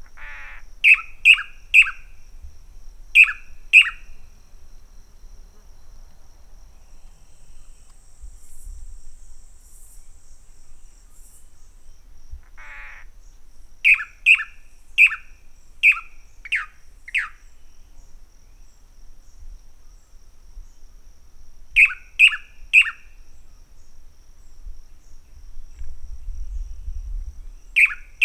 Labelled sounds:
Blue Manakin (Chiroxiphia caudata)
- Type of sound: song